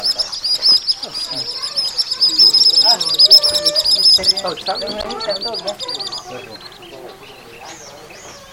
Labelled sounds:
Common Sandpiper (Actitis hypoleucos)
- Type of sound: call, flight call
- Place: Tanahjampea island, Indonesia
- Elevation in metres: 90
- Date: 2014-10-07 08:00
- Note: Several birds spooking from a mudflat, think there was a Wood Sandpiper with them